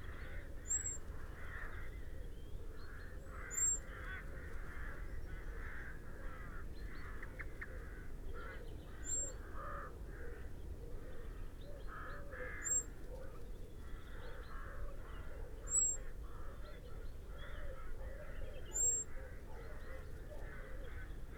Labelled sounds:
Common Blackbird (Turdus merula)
- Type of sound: call